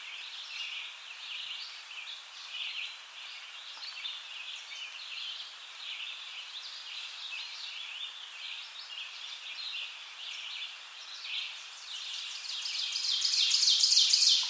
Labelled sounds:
Ovenbird (Seiurus aurocapilla)
- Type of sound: song